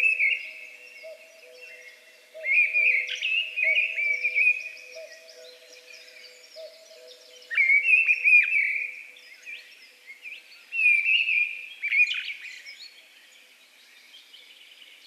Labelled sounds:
Mistle Thrush (Turdus viscivorus)
- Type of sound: song